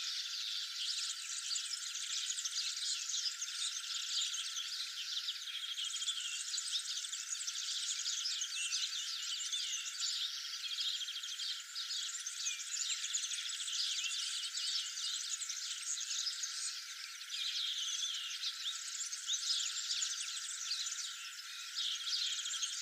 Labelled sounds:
European Serin (Serinus serinus)
- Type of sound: song